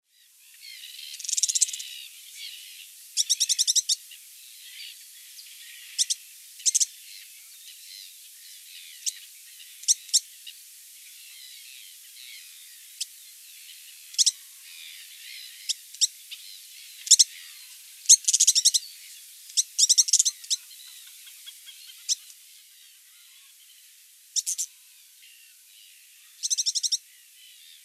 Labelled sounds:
Plain-mantled Tit-Spinetail (Leptasthenura aegithaloides)
- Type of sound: song
- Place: Reserva El Peral, El Tabo, V Region, Chile
- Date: 2006-09-23